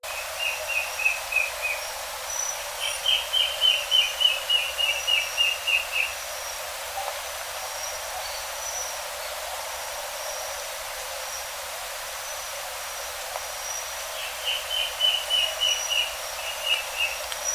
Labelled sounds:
White-flanked Antwren (Myrmotherula axillaris)
- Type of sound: song
- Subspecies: luctuosa
- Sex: female, male
- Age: adult
- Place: RPPN Gargaú, Santa Rita-PB, Paraíba, Brazil
- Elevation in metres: 30
- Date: 2022-08-17 12:00